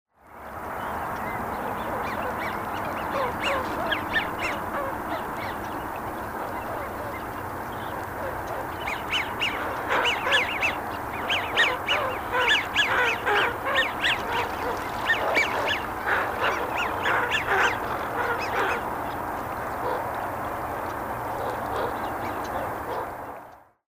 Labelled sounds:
American Wigeon (Mareca americana)
- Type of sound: call
- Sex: female, male
- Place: J Street Marina, Chula Vista, San Diego Co, California, United States
- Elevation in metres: 0
- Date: 2018-10-29 07:03